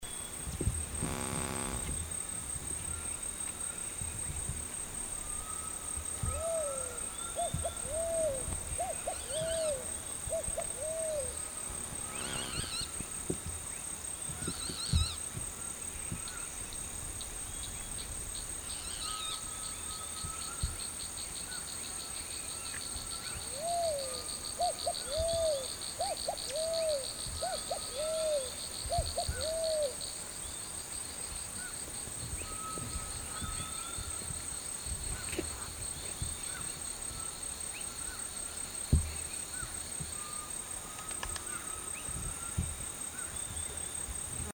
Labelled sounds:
Pale-vented Pigeon (Patagioenas cayennensis)
- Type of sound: song
- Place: La Macarena, Meta, Colombia
- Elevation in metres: 280
- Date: 2013-10-02 09:00